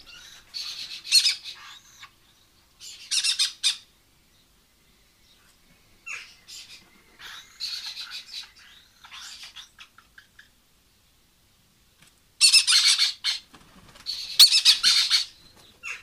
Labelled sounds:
Lesser Kestrel (Falco naumanni)